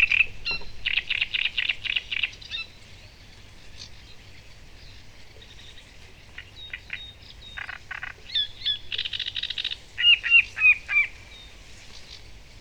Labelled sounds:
Great Reed Warbler (Acrocephalus arundinaceus)
- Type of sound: song